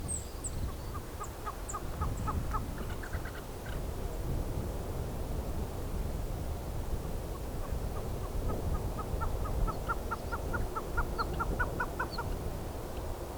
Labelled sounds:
Przevalski's Partridge (Alectoris magna)
- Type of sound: call
- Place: Haixi, Qinghai, China
- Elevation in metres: 3300
- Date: 2013-06-06 18:30
- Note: Approx. location